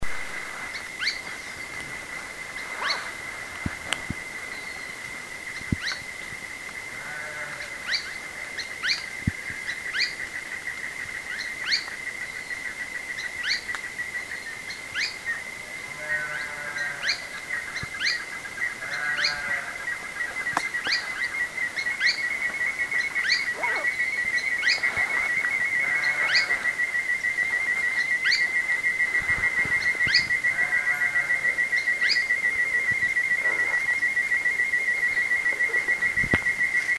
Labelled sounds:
Azara's Spinetail (Synallaxis azarae)
- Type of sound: song
- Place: Laguna Las Coloradas, Gachantivá, Boyacá, Colombia
- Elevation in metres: 2400
- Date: 2017-09-08 06:20